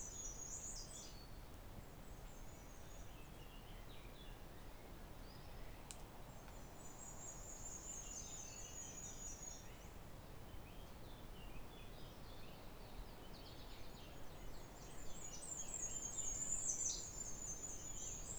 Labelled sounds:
Goldcrest (Regulus regulus)
- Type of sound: song